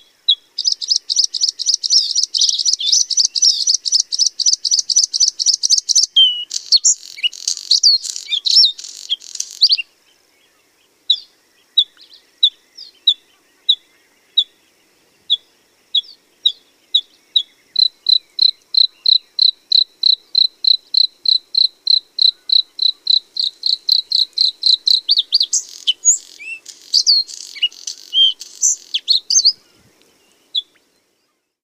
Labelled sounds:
Bluethroat (Luscinia svecica)
- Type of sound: song